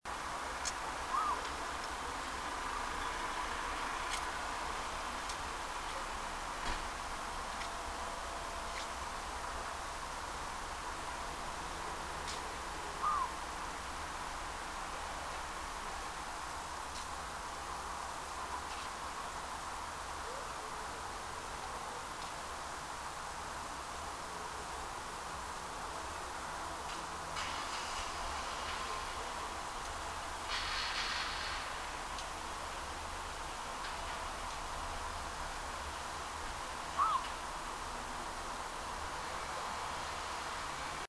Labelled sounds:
Eurasian Bittern (Botaurus stellaris)
- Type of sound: flight call
- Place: Warszawa (near Warsaw), Warszawa, Masovian Voivodeship, Poland
- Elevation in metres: 70
- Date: 2013-10-31 18:40
- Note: Probably young bird, recorded with build in computer sound card Realtek HD, parabolic microphone with Panasonic WM 61 A microphone. Work flow: tuned down sounds under 850Hz, tuned up exact call 12dB, converted to 22050Hz affecting cutting off frequencies above 11025Hz